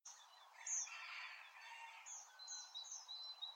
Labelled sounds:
Tree Pipit (Anthus trivialis)
- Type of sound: call, flight call
- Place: Kupina, Općina Oprisavci, Brodsko-posavska županija, Croatia
- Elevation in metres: 80
- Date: 2021-04-13 08:00